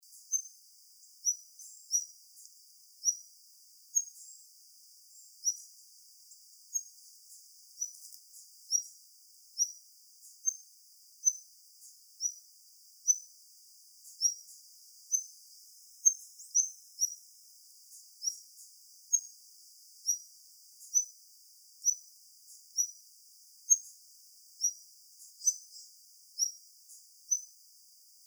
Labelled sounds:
Blue-throated Mountaingem (Lampornis clemenciae)
- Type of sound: seep song
- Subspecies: bessophilus
- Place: South Fork Cave Creek Canyon, Chiricahua Mountains, Cochise County, Arizona, United States
- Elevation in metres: 1600
- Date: 2011-06-22 08:28
- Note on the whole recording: what we call the "seep song"; arguably a series of calls, but it seems like it must have a song-like function